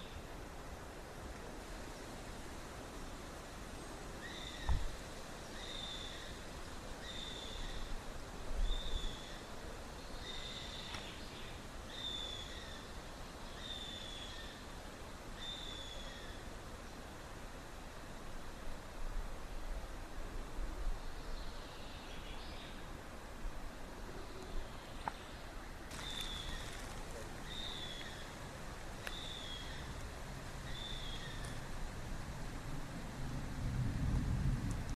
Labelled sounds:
Northern Goshawk (Accipiter gentilis)
- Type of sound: call